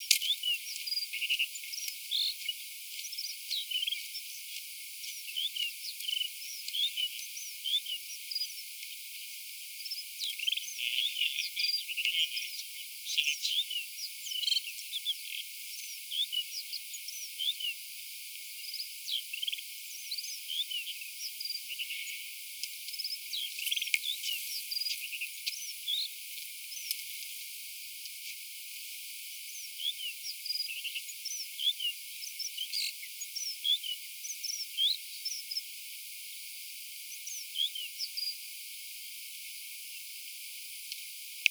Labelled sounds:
Blue Rock Thrush (Monticola solitarius)
- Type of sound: song
- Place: Shuiguan Park (near Taipei), Tamsui District, New Taipei City, Taiwan
- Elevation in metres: 10
- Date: 2023-10-25 07:55